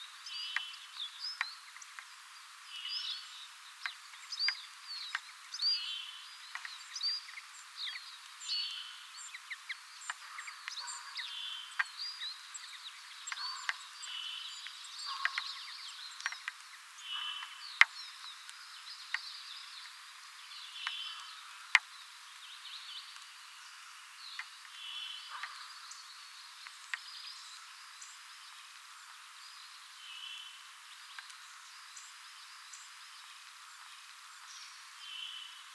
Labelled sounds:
Brambling (Fringilla montifringilla)
- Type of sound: call
- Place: Baikal Ringing Station, Tankhoy, Irkutsk, Russian Federation
- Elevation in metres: 440
- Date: 2018-05-24 06:22